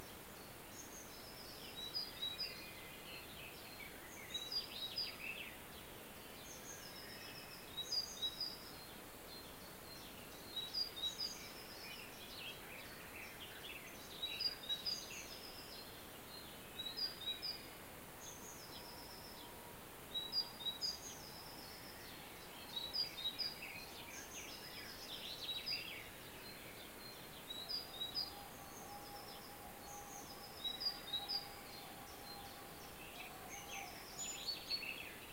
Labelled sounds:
Great Tit (Parus major)
- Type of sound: song
- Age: adult
- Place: Dubrava, Brescki rajon, Brest Region, Belarus
- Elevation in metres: 160
- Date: 2021-06-07 05:10